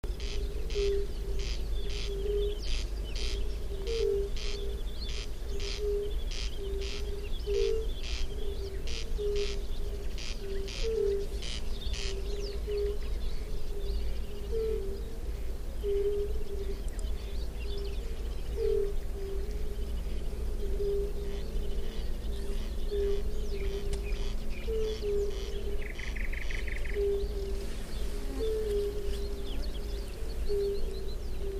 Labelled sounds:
Corn Crake (Crex crex)
- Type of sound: song
- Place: Mykolaivs'kyi district, Lviv Oblast, Ukraine
- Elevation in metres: 240
- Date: 2017-05-11 21:00
- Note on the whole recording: Water-meadow in the valley of the river Dnister